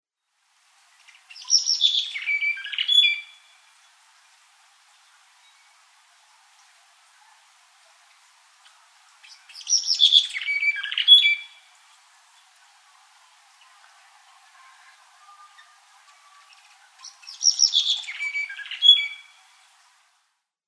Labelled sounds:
Whitehead (Mohoua albicilla)
- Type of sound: song
- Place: Mapara Forest Reserve, New Zealand
- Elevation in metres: 450
- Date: 2010-08-31 11:00